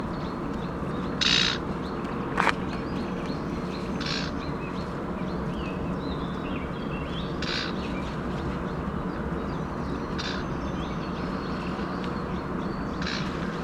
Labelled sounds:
Eurasian Reed Warbler (Acrocephalus scirpaceus)
- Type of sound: alarm call, call
- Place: Lower Saxony (near Wilhelmshaven), Niedersachsen, Germany
- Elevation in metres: 0
- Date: 2017-07-07 05:42